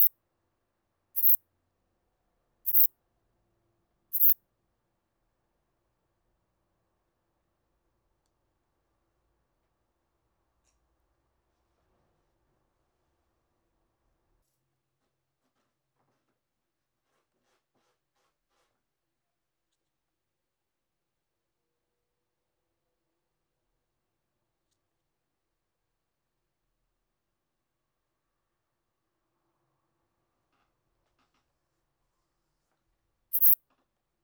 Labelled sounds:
Carlotta's Saddle Bush-cricket (Ephippiger carlottae)
- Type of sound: calling song